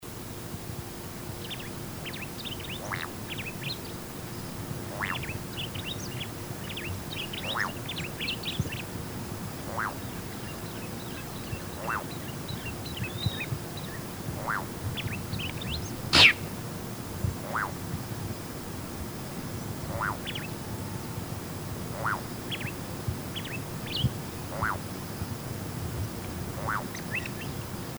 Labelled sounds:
Croaking Ground Dove (Columbina cruziana)
- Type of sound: song
- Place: Lambayeque: near Oyotún, Peru
- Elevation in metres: 220
- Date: 1987-05-19